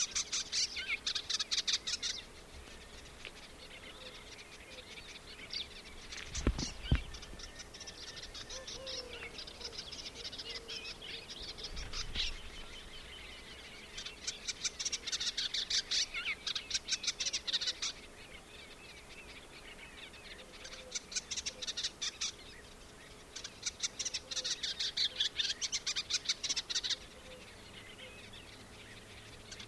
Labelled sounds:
Eastern Olivaceous Warbler (Iduna pallida)
- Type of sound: song